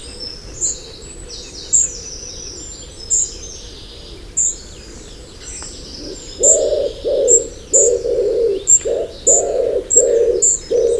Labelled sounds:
Spotted Flycatcher (Muscicapa striata)
- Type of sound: begging call